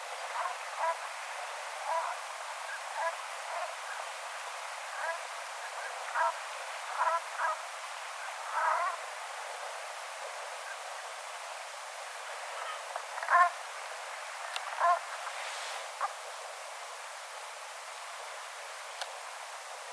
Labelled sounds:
Brant Goose (Branta bernicla)
- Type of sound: call
- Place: Saint-Suliac, Ille-et-Vilaine, Bretagne, France
- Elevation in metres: 0
- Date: 2018-03-26 16:00